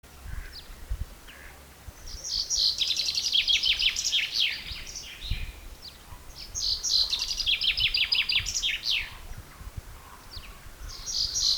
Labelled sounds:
Common Chaffinch (Fringilla coelebs)
- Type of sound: song
- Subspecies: coelebs
- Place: Vorotynsky District, Nizhny Novgorod Oblast, Russian Federation
- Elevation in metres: 60
- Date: 2018-05-12 08:00